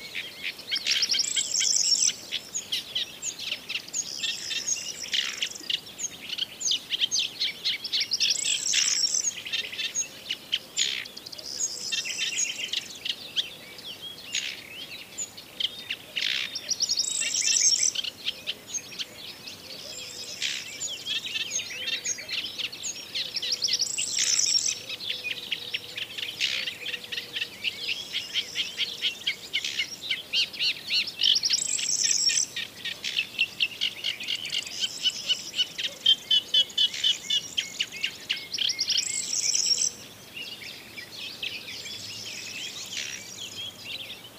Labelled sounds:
Eurasian Reed Warbler (Acrocephalus scirpaceus)